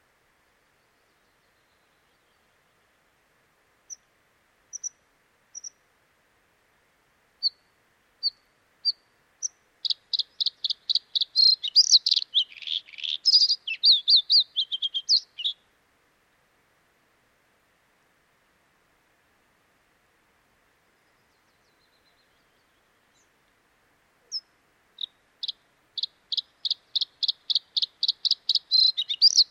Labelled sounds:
Bluethroat (Luscinia svecica)